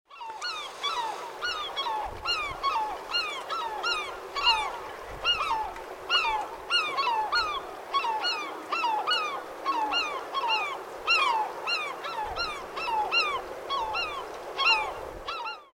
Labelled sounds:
European Herring Gull (Larus argentatus)
- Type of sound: call
- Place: Kamperland, Noord-Beveland, Zeeland, Netherlands
- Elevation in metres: 0
- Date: 2014-01-17 11:20
- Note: Two birds calling on a small pier